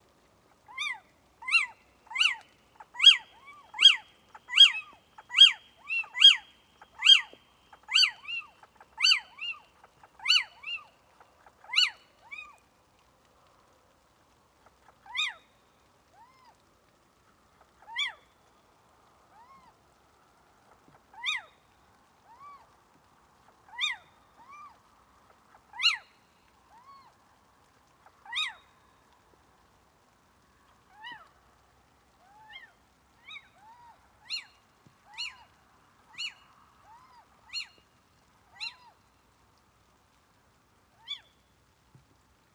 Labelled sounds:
Little Owl (Athene noctua)
- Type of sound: call
- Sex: female, male
- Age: adult
- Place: near Hessay, York, England, United Kingdom
- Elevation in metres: 20
- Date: 2023-03-19 22:30
- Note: kiew calls pair; unmodified recording